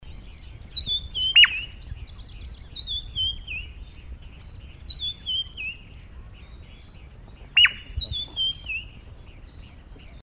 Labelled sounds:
Crimson-breasted Shrike (Laniarius atrococcineus)
- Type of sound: call
- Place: Mangueiras, Angola
- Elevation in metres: 440
- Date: 2020-03-10 08:00